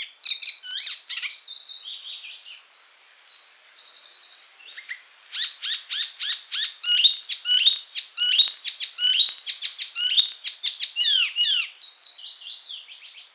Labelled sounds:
Icterine Warbler (Hippolais icterina)